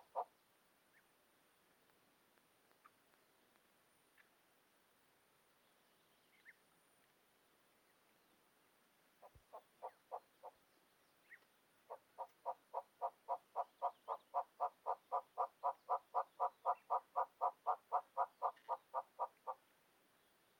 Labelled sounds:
Von der Decken's Hornbill (Tockus deckeni)
- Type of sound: song